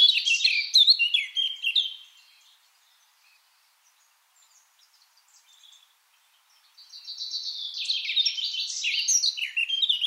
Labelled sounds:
Eurasian Blackcap (Sylvia atricapilla)
- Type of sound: song